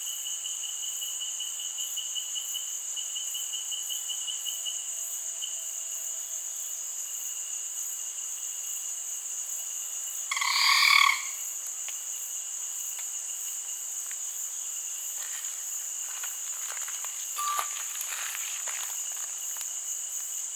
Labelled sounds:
Rufous-sided Broadbill (Smithornis rufolateralis)